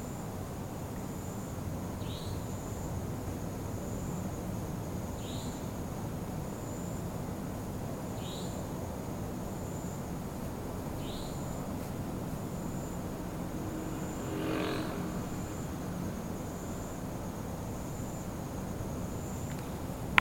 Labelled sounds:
Savanna Nightjar (Caprimulgus affinis)
- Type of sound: call